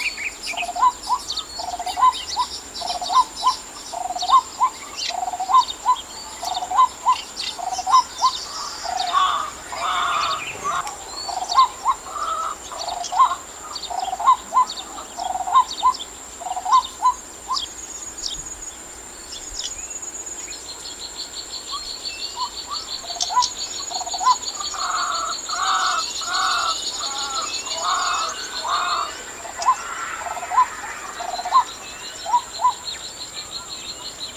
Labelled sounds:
White-breasted Waterhen (Amaurornis phoenicurus)
- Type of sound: call